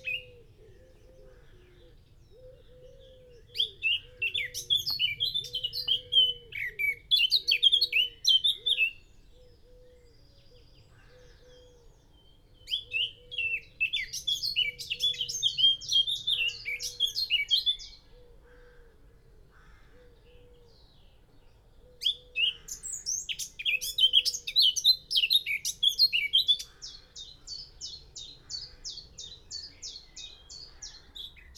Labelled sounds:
Eurasian Blackcap (Sylvia atricapilla)
- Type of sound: song